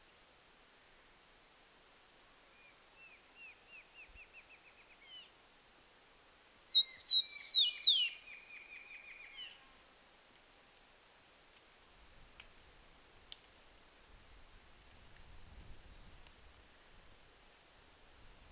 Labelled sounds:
Rufous-collared Sparrow (Zonotrichia capensis)
- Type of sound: song